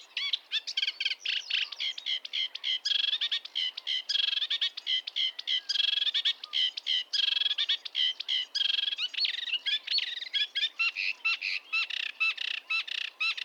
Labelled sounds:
Eurasian Reed Warbler (Acrocephalus scirpaceus)
- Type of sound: song